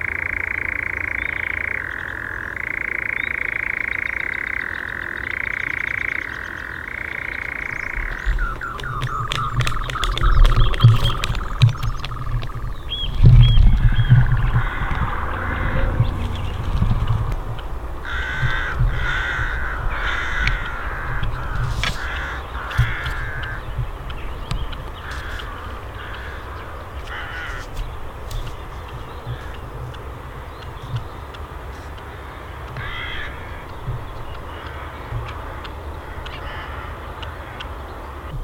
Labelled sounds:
European Nightjar (Caprimulgus europaeus)